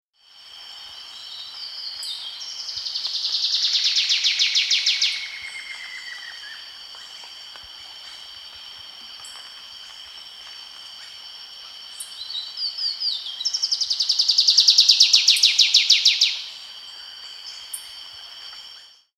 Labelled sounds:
Buff-rumped Warbler (Myiothlypis fulvicauda)